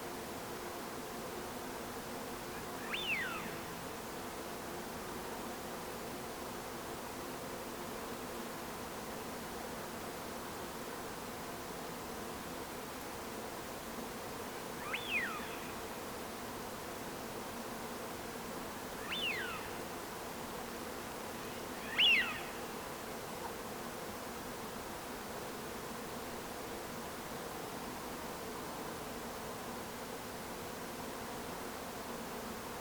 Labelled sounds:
Eurasian Wigeon (Mareca penelope)
- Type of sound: song